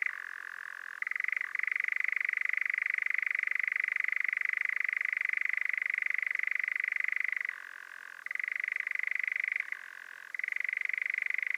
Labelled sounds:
European Nightjar (Caprimulgus europaeus)
- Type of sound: song